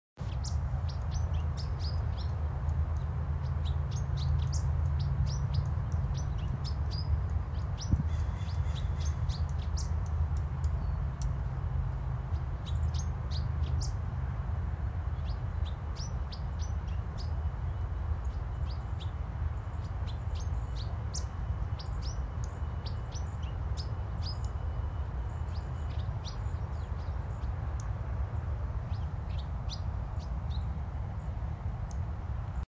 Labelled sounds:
Pin-tailed Whydah (Vidua macroura)
- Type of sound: song
- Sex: male
- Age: adult
- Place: Long Beach, Los Angeles County, California, United States
- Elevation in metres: 10
- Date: 2022-07-28 08:00